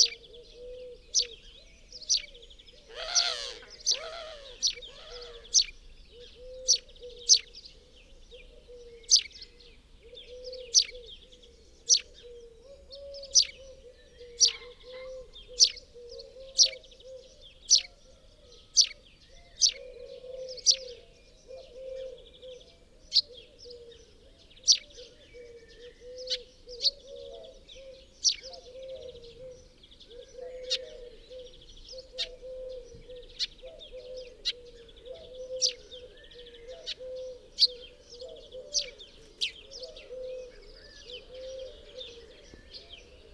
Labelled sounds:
Eurasian Tree Sparrow (Passer montanus)
- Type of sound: call